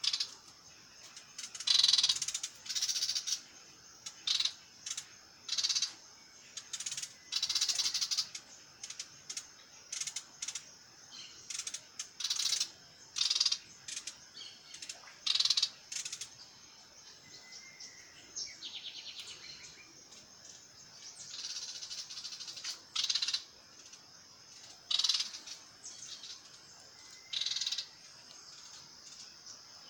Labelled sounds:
Bay Wren (Cantorchilus nigricapillus)
- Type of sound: call